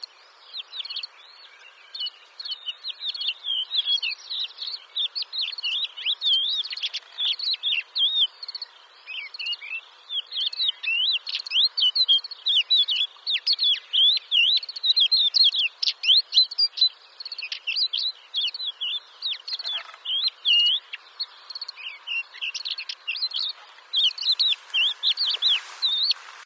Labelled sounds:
Crested Lark (Galerida cristata)